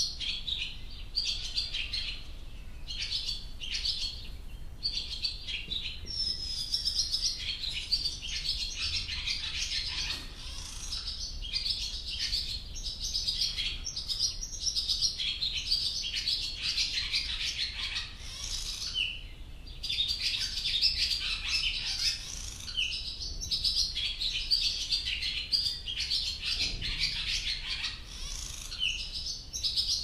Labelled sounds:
Barn Swallow (Hirundo rustica)
- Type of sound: song